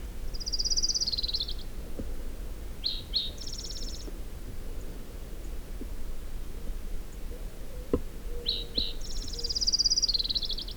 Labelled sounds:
Orange-crowned Warbler (Leiothlypis celata)
- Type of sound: song